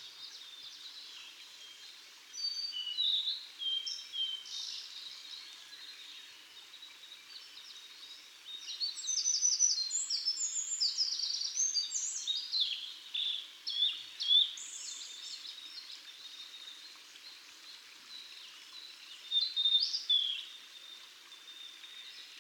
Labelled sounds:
Blue-and-white Flycatcher (Cyanoptila cyanomelana)
- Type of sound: song